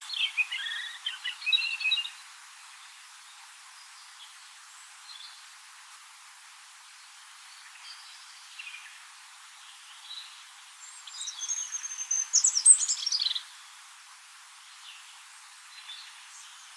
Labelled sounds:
European Robin (Erithacus rubecula)
- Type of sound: song
- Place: Siebentischwald, Augsburg, Bavarian Swabia, Bavaria -weLAGERÄ-kl.tan, Germany
- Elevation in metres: 500
- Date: 2016-04-11 19:30